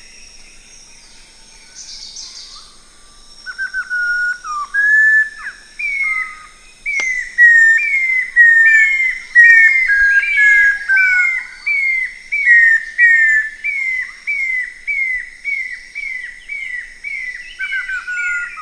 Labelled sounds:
Black-throated Wren-Babbler (Turdinus atrigularis)
- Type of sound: song